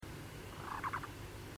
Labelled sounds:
Black-billed Cuckoo (Coccyzus erythropthalmus)
- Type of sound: nocturnal flight call
- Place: United States Caroline New York Nocturnal Flight Call Recording Station, United States
- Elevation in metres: 400
- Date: 2012-05-21